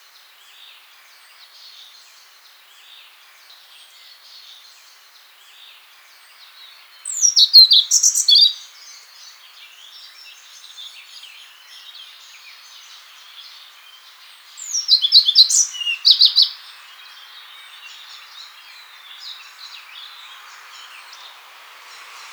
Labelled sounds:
European Pied Flycatcher (Ficedula hypoleuca)
- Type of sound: song